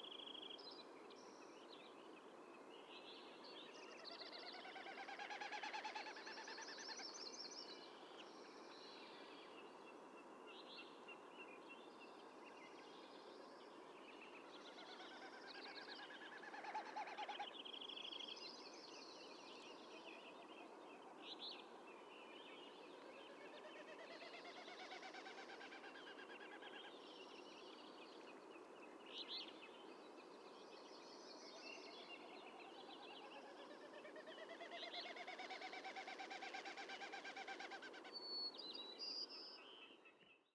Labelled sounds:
Wilson's Snipe (Gallinago delicata)
- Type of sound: song